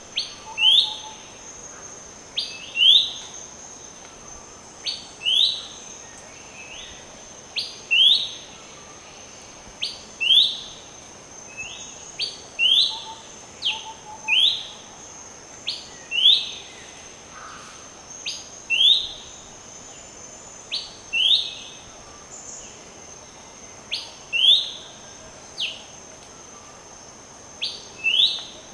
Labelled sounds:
Horsfield's Babbler (Malacocincla sepiaria)
- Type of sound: song
- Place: Danum Valley Field Centre, Danum Valley, Sabah, Borneo, Malaysia
- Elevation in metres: 160
- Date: 2015-08-19 07:00